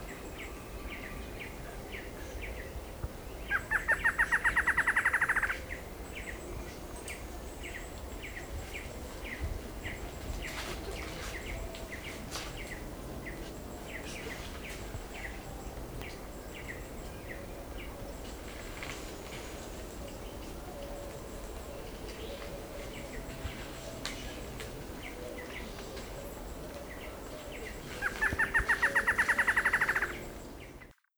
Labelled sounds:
Planalto Slaty Antshrike (Thamnophilus pelzelni)
- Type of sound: song